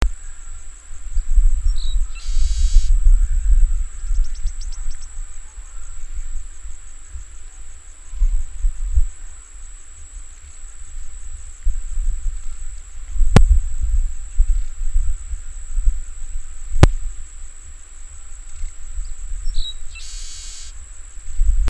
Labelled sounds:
Red-breasted Blackbird (Leistes militaris)
- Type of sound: song
- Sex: male
- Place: Ramal Seringal Cachoeira, Xapuri, Acre, Brazil
- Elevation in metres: 260
- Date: 2013-06-23 16:00